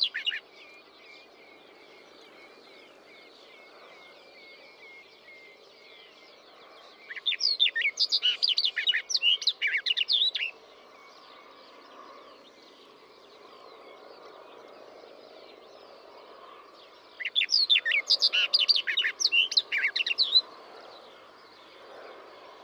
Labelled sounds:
Barred Warbler (Curruca nisoria)
- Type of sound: song